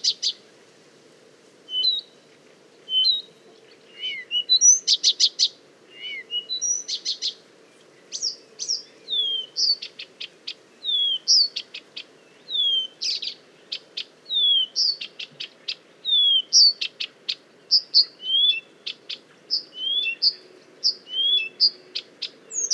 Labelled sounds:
Blyth's Reed Warbler (Acrocephalus dumetorum)
- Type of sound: song